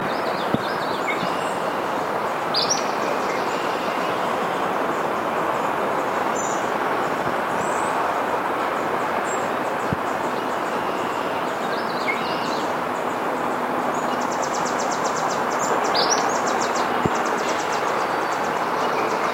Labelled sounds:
Acadian Flycatcher (Empidonax virescens)
- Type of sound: song
- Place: Whitby, Durham Regional Municipality, Ontario, Canada
- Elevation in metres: 80
- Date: 2016-06-24 06:30
- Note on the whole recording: Single bird north of breeding range but visiting this site for two years in a row